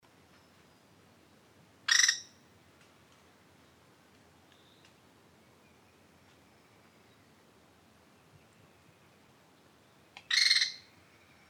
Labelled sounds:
Eye-ringed Tody-Tyrant (Hemitriccus orbitatus)
- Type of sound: song
- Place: Jardim Melvi, Praia Grande, São Paulo, Brazil
- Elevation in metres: 10
- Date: 2016-09-10 11:00